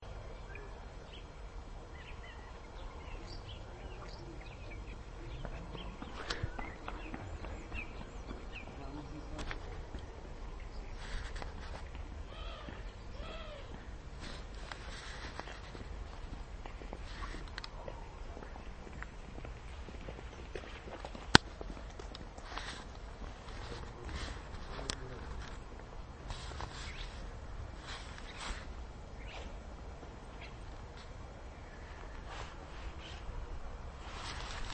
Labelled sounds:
Common Starling (Sturnus vulgaris)
- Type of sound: song
- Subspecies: vulgaris
- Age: adult
- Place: Gmina Kęty (near Kęty), Powiat oświęcimski, Małopolskie, Poland
- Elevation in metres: 280
- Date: 2022-02-16 15:10
- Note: first singing starling this year